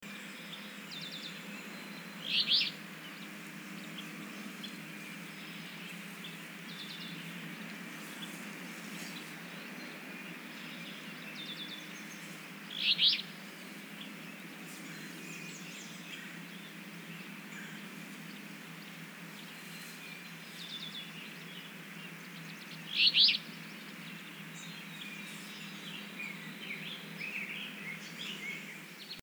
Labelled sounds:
Alder Flycatcher (Empidonax alnorum)
- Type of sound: song
- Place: Elsen's Hill, DuPage County, Illinois, United States
- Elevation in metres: 240
- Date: 2017-05-23 07:45